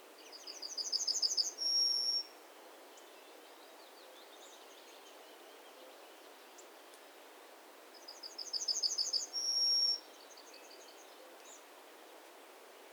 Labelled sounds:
Yellowhammer (Emberiza citrinella)
- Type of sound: song